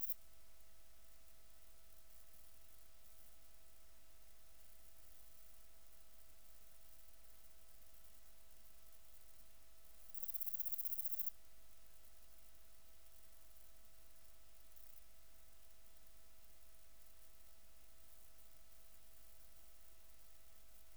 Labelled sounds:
Pyrenean Bush-cricket (Antaxius hispanicus)